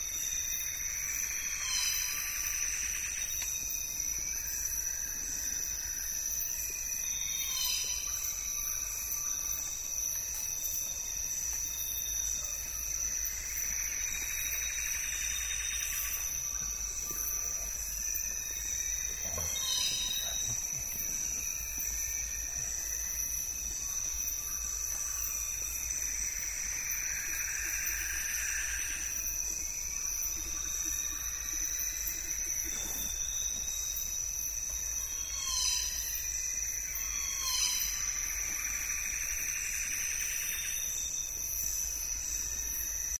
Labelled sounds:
Common Paradise Kingfisher (Tanysiptera galatea)
- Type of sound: song